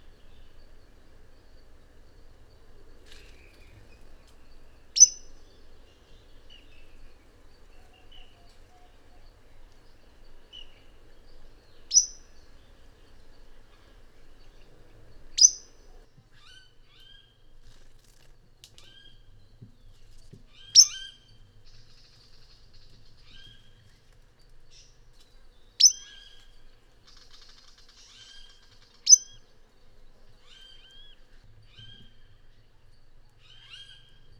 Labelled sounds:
Arafura Fantail (Rhipidura dryas)
- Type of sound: call